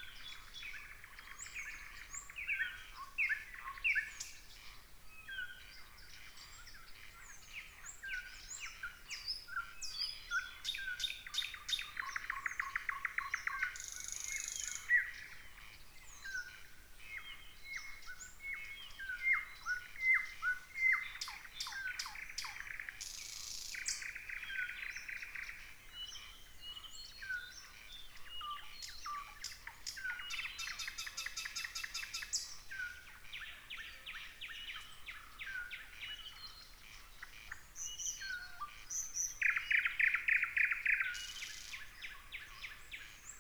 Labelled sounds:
Thrush Nightingale (Luscinia luscinia)
- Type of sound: song